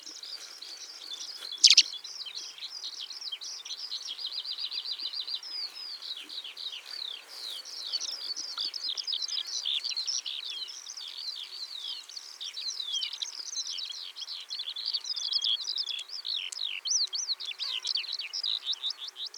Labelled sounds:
Asian Short-toed Lark (Alaudala cheleensis)
- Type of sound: flight call
- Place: Torma Lake, Buryatia, Russian Federation
- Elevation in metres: 550
- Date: 2019-06-24 10:30